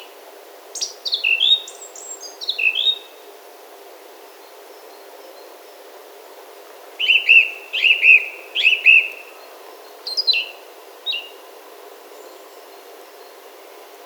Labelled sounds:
Song Thrush (Turdus philomelos)
- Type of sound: song
- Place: Berlin, Berlin, Germany
- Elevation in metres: 40
- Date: 2017-03-22 10:00